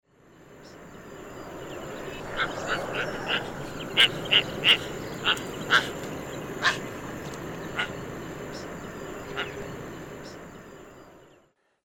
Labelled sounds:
Yellow-crowned Night Heron (Nyctanassa violacea)
- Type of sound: flight calls
- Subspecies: caliginis
- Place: Manabí: Pedernales, Ecuador
- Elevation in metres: 30